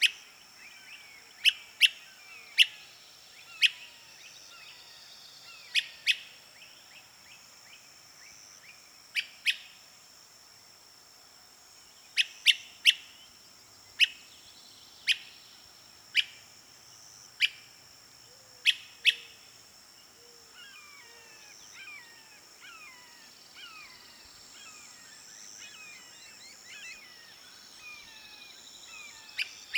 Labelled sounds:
Great Crested Flycatcher (Myiarchus crinitus)
- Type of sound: call